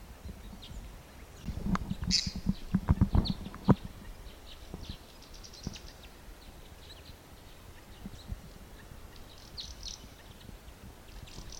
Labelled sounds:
Whiskered Tern (Chlidonias hybrida)
- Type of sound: call
- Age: adult
- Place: grassland near seasonal pan, Jagersfontein rd, Bloemfontein, Free State, South Africa
- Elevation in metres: 1300
- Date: 2021-03-26 09:00